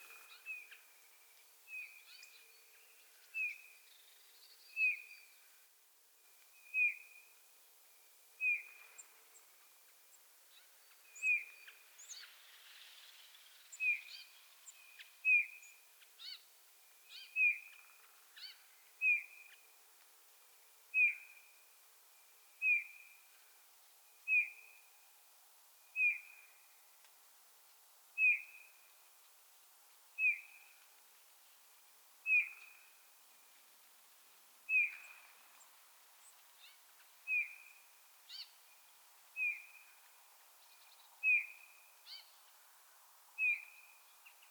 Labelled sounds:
Eurasian Bullfinch (Pyrrhula pyrrhula)
- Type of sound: call
- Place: Hagenheimer Wald Süd (near Hofstetten), Landsberg, Oberbayern, Bayern, Germany
- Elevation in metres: 700
- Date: 2021-02-07 07:48